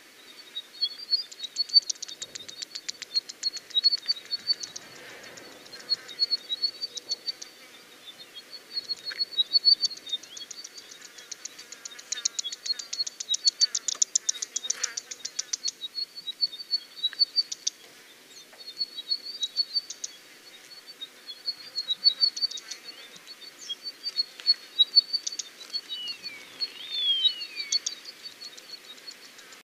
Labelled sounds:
Cloud Cisticola (Cisticola textrix)
- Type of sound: song